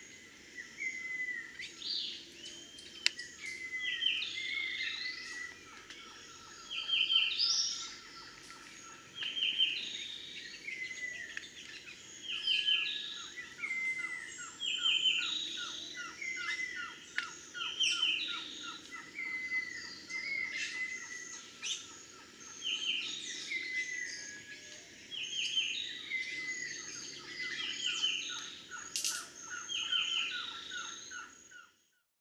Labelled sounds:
Ashy-headed Greenlet (Hylophilus pectoralis)
- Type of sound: song